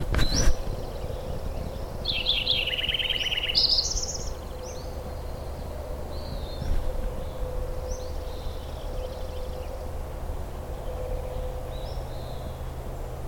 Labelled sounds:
Lincoln's Sparrow (Melospiza lincolnii)
- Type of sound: song
- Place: West Dustys Near Chester California, United States
- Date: 2010-06-18 07:29
- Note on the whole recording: Habitat: Aspen riparian